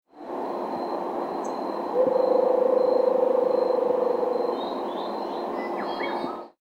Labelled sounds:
Red-headed Barbet (Eubucco bourcierii)
- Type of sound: song
- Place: La Romera near Medellin, Antioquia, Colombia
- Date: 2011-02-05 07:00